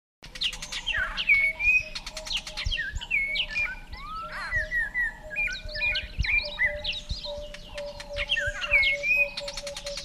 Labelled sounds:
Collared Palm Thrush (Cichladusa arquata)
- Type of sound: song
- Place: Save Valley Conservancy, Zimbabwe
- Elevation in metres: 550
- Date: 2013-03-28 08:15